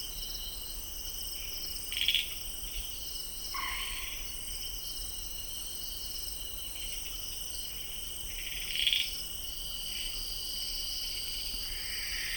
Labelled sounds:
Western Barn Owl (Tyto alba)
- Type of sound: call